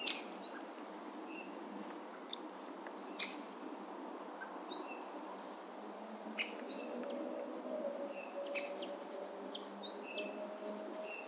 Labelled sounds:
Eurasian Bullfinch (Pyrrhula pyrrhula)
- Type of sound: song
- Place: Bobingen / Schwettinger -in Bayern, Germany
- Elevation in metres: 516
- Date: 2018-09-30